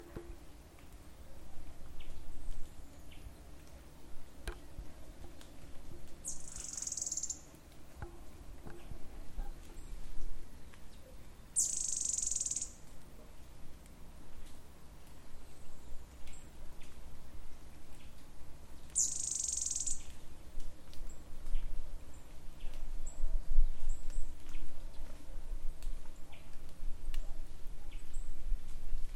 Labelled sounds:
Cinnamon Flycatcher (Pyrrhomyias cinnamomeus)
- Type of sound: song
- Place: Angostura, Antioquia, Colombia
- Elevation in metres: 2700
- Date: 2016-04-14 09:00
- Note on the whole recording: Same individual than in recording XC331630